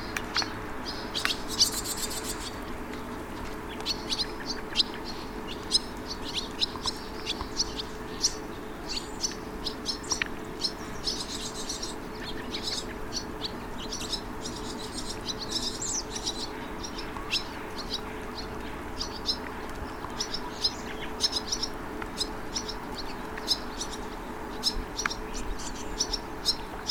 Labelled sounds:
Barn Swallow (Hirundo rustica)
- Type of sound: adults and juveniles Recorded on a Marantz PMD661 recorder using a Sennheiser ME66 microphone. playback-used:no